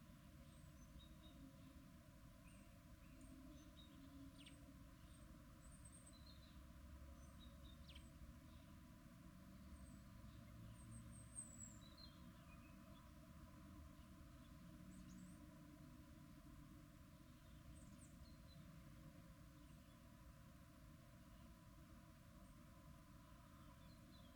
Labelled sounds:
Song Thrush (Turdus philomelos)